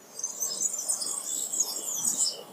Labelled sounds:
European Serin (Serinus serinus)
- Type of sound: song
- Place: Munich (near Garching), Oberbayern, Bayern, Germany
- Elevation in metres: 480
- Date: 2015-07-13 14:00
- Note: Bird not seen, but sound was coming from the top of a tree. Recorded with iPhone, noise filtered with Audacity. Mystery recording. Does anyone know what species this is? edit: now identified as European Serin